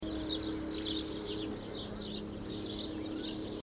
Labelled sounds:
Temminck's Stint (Calidris temminckii)
- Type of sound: flight call
- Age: adult
- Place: Barbar, Al-Muḥāfaẓat aš-Šamālīyah, Bahrain
- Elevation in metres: 10
- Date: 2021-04-08 17:00